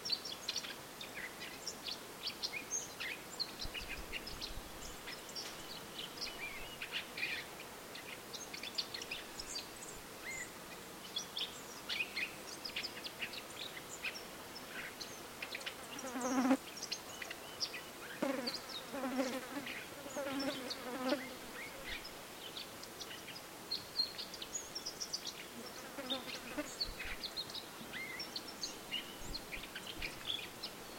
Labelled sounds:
Lawrence's Goldfinch (Spinus lawrencei)
- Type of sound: song
- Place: Big Dalton Canyon, Glendora, Los Angeles County, California, United States
- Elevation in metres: 380
- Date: 2016-07-24 18:57
- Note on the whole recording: Recorded in chaparral adjacent to a stream channel with a trickle of water that several Lawrence's goldfinches were visiting. We didn't see the goldfinch while it was singing but we saw at least four others at the water. Song sparrows, rufous-crowned sparrows, lesser goldfinches, lazuli buntings, California towhees, spotted towhees, and house finches were also drinking at the trickle. The site is about 3/4 mile upstream from the marker I used, which is a general location for this canyon. Recorded near the end of a hot day when temperatures reached about 38 C. Equipment: Sony PCM-M10 recorder and a Sennheiser MKE-400 microphone. Edits to the file: cropped